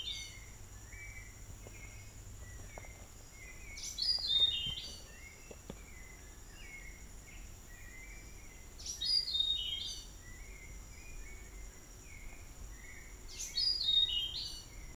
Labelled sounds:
Black-headed Nightingale-Thrush (Catharus mexicanus)
- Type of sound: song